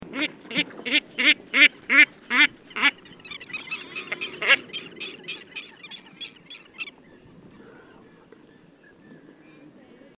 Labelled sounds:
Puna Ibis (Plegadis ridgwayi)
- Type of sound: call
- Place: Ondores, Junin, Peru
- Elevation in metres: 4100
- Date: 2009-11-18 17:30